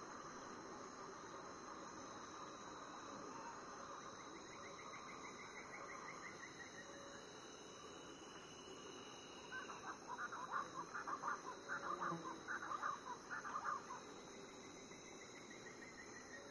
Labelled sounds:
Little Chachalaca (Ortalis motmot)
- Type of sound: song